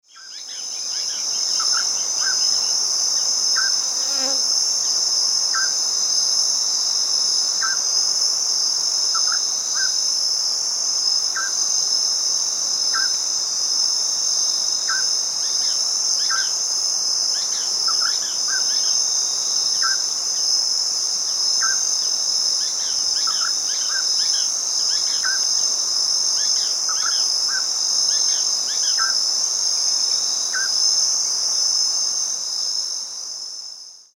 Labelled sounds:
Band-tailed Nighthawk (Nyctiprogne leucopyga)
- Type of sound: song
- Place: Urariquera bridge, north of Boa Vista, Brazil
- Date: 2010-11-22